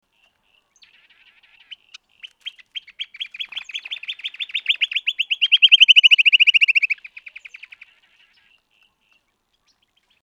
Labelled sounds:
Banded Parisoma (Curruca boehmi)
- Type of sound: song
- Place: Negele - Filtu Road, 32 km east of Negele, Ethiopia
- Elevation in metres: 1200
- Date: 2015-01-04 10:35
- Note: natural vocalization; song from the same pair as in XC266657